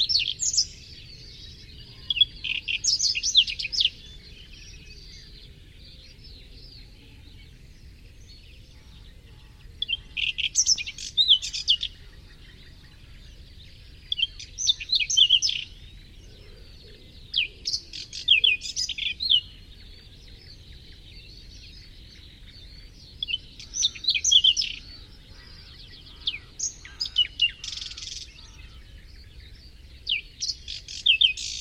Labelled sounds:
Whinchat (Saxicola rubetra)
- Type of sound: song